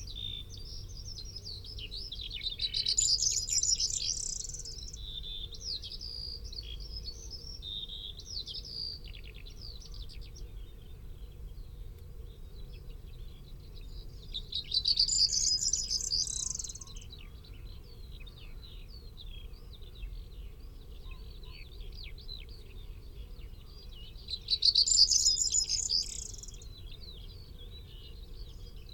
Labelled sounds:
Corn Bunting (Emberiza calandra)
- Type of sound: song